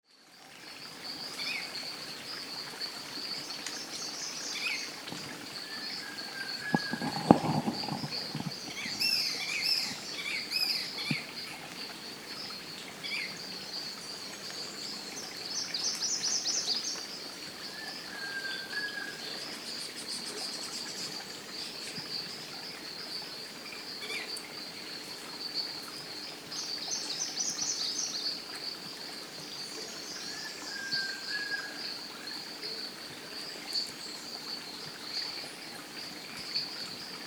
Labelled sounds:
Dusky-capped Flycatcher (Myiarchus tuberculifer)
- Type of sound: call, song
- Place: Parque Universitario (PUEAR), Universidad Nacional de Loja, Loja, Ecuador
- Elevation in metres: 2300
- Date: 2016-12-08 07:00